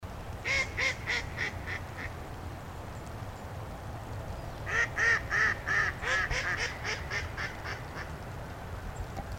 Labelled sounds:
Mallard (Anas platyrhynchos)
- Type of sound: call
- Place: Beaudette Park, Oakland County, Michigan, United States
- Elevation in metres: 280
- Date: 2016-01-08 14:00